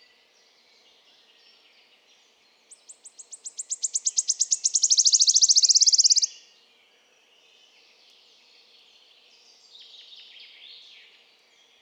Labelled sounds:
Wood Warbler (Phylloscopus sibilatrix)
- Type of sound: song